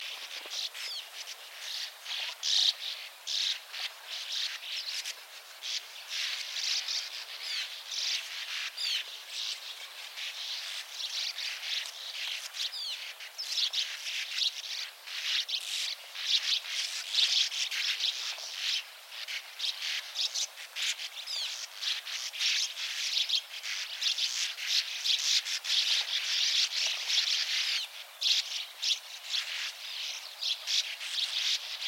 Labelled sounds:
Sand Martin (Riparia riparia)
- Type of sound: flight call
- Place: Müntschemier, Erlach, Bern, Switzerland
- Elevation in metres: 460
- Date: 2017-07-09 08:00
- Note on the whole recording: various calls from a larger colony